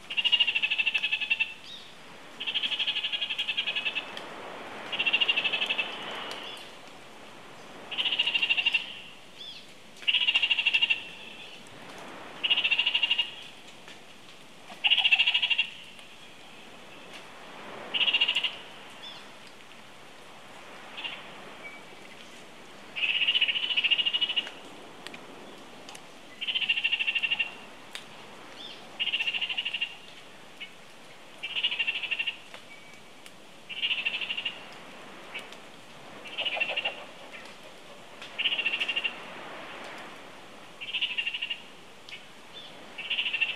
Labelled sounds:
Red-crowned Parakeet (Cyanoramphus novaezelandiae)